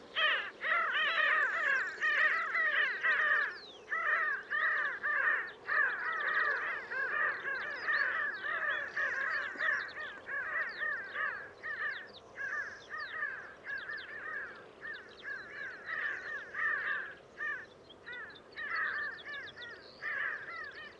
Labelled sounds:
Pin-tailed Sandgrouse (Pterocles alchata)
- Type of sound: flight call